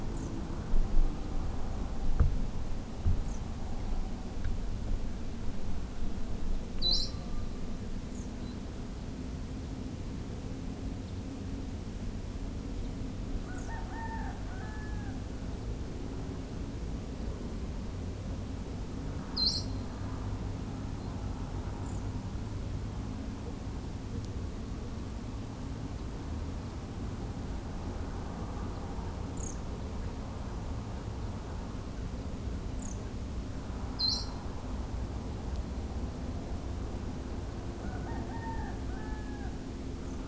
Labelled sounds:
Curve-billed Tinamou (Nothoprocta curvirostris)
- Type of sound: song
- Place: Calacali, 1.5Km desde la "Y a Moraspungo, Hacienda grande Amarilla, Ecuador
- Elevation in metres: 3000
- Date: 2022-12-16 06:49
- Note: Great Thrush